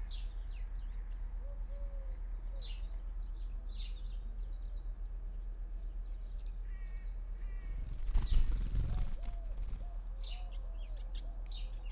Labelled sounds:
Eurasian Collared Dove (Streptopelia decaocto)